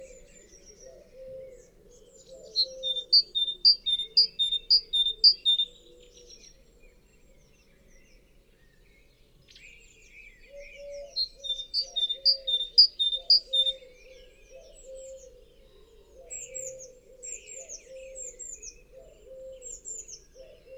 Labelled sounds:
Great Tit (Parus major)
- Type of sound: song
- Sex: male
- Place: Ryedale District (near Helperthorpe), North Yorkshire, England, United Kingdom
- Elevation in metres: 80
- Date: 2014-04-10 05:57